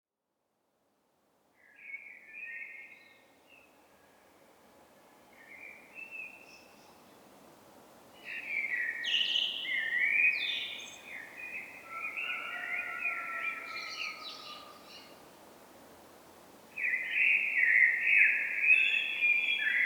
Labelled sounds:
Common Blackbird (Turdus merula)
- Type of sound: dawn song, song
- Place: Urbanização Mato Santo Espírito, Tavira, Faro, Portugal
- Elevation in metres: 30
- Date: 2021-03-18 04:22